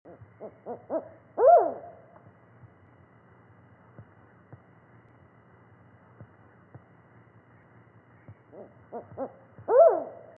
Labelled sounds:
Black-and-white Owl (Strix nigrolineata)
- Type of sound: song
- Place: Cerro Chucanti, Darien Province, Panama
- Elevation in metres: 900
- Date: 2005-06-16
- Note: single adult